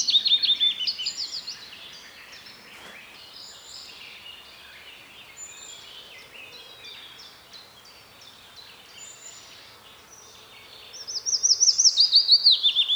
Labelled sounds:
Willow Warbler (Phylloscopus trochilus)
- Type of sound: song